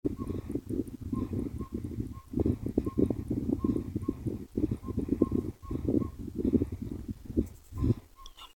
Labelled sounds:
Northern Saw-whet Owl (Aegolius acadicus)
- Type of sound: song
- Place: San José de la Joya, Galeana, Nuevo León, Mexico
- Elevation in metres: 2900
- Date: 2023-11-03 08:45